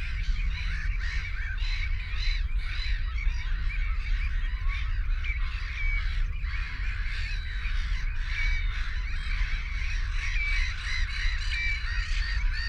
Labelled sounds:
Black-headed Gull (Chroicocephalus ridibundus)
- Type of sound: call